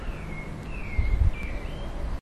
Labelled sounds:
Common Blackbird (Turdus merula)
- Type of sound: song
- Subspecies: syriacus
- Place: Herzliya Pituach, Israel
- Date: 2011-04-13 12:00
- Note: Short song